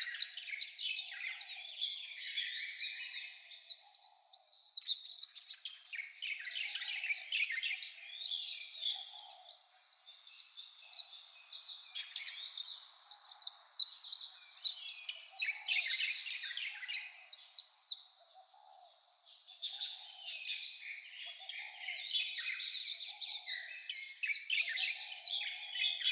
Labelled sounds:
Swinhoe's White-eye (Zosterops simplex)
- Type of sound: dawn song